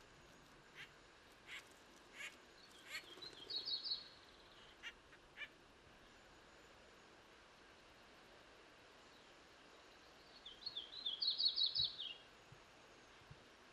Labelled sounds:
Acorn Woodpecker (Melanerpes formicivorus)